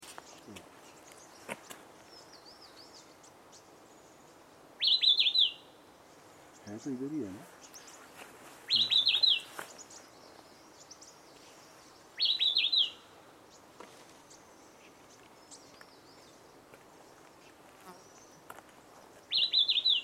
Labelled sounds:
Mishmi Wren-Babbler (Spelaeornis badeigularis)
- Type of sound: call, song
- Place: Near Hunli, Mishmi Hills, Arunachal Pradesh, India
- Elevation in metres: 1700
- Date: 2019-04-09 12:07